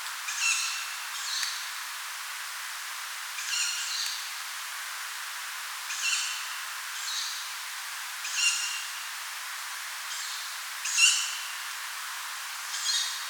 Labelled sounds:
Tawny Owl (Strix aluco)
- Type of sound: begging call